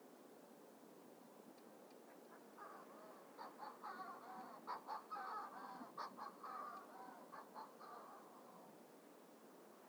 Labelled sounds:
Manx Shearwater (Puffinus puffinus)
- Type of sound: nocturnal flight call, song
- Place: Ouessant, Penn ar Ruguel, France
- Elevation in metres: 20
- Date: 2023-05-22 00:30